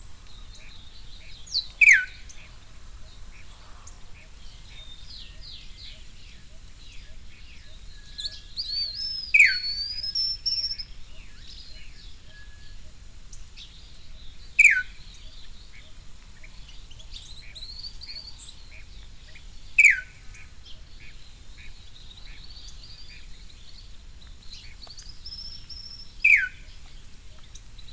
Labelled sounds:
Long-billed Wren (Cantorchilus longirostris)
- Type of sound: song
- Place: Lagoa Grande area, Pernambuco, Brazil
- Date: 2004-01-28 06:15
- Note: ID certainty 100%. (Archiv. tape 303 side A track 35 seq. B)